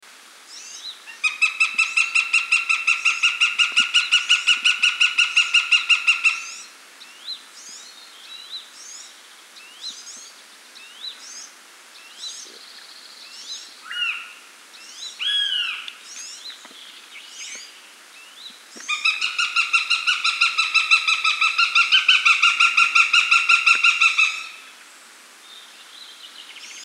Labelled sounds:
Northern Goshawk (Accipiter gentilis)
- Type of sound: alarm call
- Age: juvenile
- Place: Alt Camp (near Pontils), Tarragona, Catalunya, Spain
- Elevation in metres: 700
- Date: 2016-06-26 08:00
- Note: Near nest